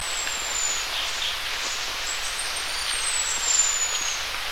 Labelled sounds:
Green-and-black Fruiteater (Pipreola riefferii)
- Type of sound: song
- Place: Colonia Tovar area, Aragua 1800 -, Venezuela
- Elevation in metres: 2200
- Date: 1997-03-01 09:00